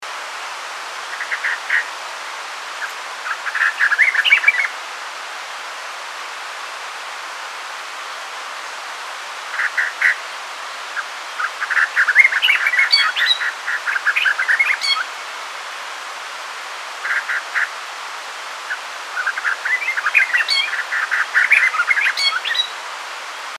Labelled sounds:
Little Greenbul (Eurillas virens)
- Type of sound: song
- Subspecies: zombensis
- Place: Ruo Gorge, Mt Mulanje, Southern Region, Malawi
- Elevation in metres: 1100
- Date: 2015-12-10 15:12